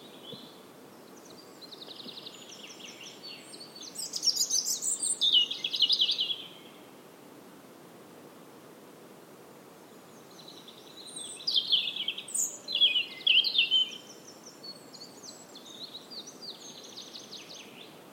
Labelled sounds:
European Robin (Erithacus rubecula)
- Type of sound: song